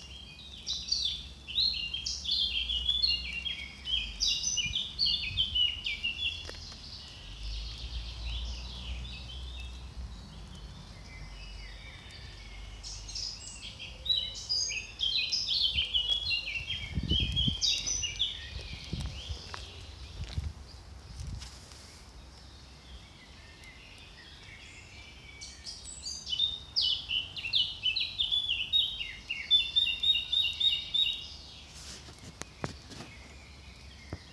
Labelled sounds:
Eurasian Blackcap (Sylvia atricapilla)